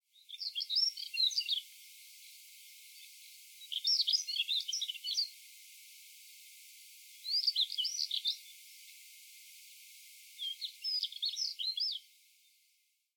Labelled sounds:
African Stonechat (Saxicola torquatus)
- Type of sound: song
- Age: adult
- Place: JB Marks Local Municipality (near Potchefstroom), Southern DC, North West, South Africa
- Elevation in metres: 1300
- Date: 2020-10-09 04:30
- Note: Bird calling in pitch dark. Between small farming plots